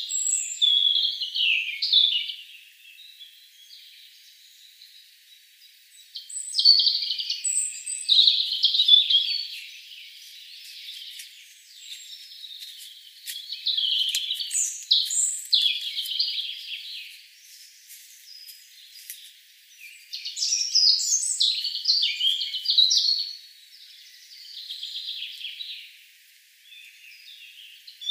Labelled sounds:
European Robin (Erithacus rubecula)
- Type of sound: song